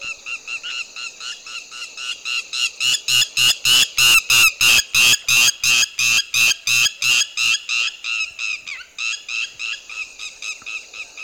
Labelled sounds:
Red-wattled Lapwing (Vanellus indicus)
- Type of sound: call
- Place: Sasan, Junagadh, Gujarat, India
- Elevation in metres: 150
- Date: 2012-02-14 19:15
- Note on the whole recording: 4 birds flying around in fields opposite Gir Birding Lodge at late dusk